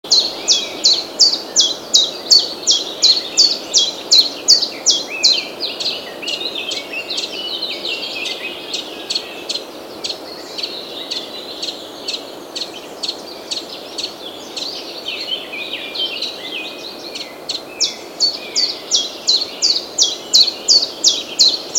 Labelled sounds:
Common Chiffchaff (Phylloscopus collybita)
- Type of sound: song
- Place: Augsburg >> Siebentischwald (2), Germany
- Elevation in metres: 493
- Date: 2011-06-16
- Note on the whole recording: song with Tret calls between the songparts